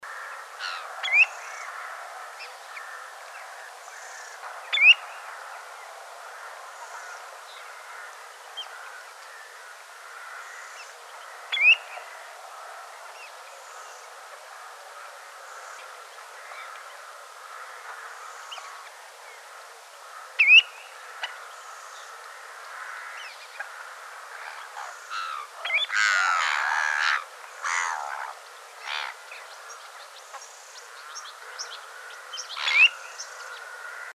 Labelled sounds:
Spotted Redshank (Tringa erythropus)
- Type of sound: call
- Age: adult
- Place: Kelling Lake, Norfolk, England, United Kingdom
- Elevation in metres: 0
- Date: 2021-08-04 06:15